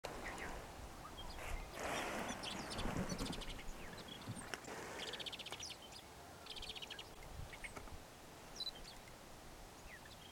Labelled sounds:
Alpine Accentor (Prunella collaris)
- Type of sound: call
- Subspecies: montana
- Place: Lerik, Ardabil Province, Azerbaijan
- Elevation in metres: 2200
- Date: 2019-04-08 13:30